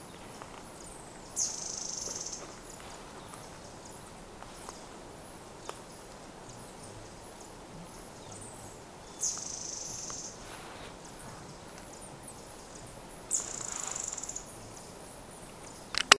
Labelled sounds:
Cinnamon Flycatcher (Pyrrhomyias cinnamomeus)
- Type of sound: song